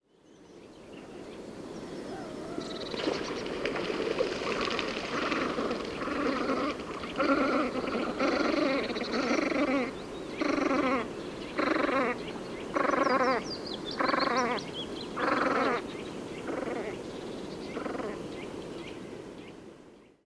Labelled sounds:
Velvet Scoter (Melanitta fusca)
- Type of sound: call, flight call
- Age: juvenile
- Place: Robertsfors Ö, Robertsfors Municipality, Västerbottens län, Sweden
- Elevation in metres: 0
- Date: 2023-07-13 04:30
- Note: Calls from two juvenile birds flying past